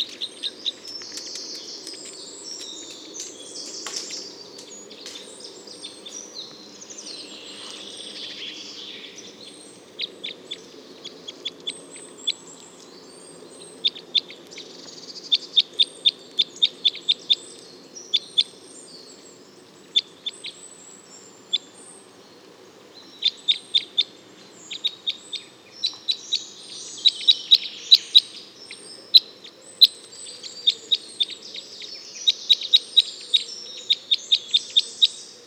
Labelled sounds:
Red Crossbill (Loxia curvirostra)